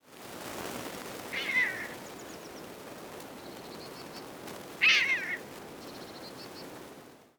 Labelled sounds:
Common Buzzard (Buteo buteo)
- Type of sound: flight call
- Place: Aiaste, Kanepi Parish, Põlva maakond, Estonia
- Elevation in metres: 180
- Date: 2024-03-21 10:30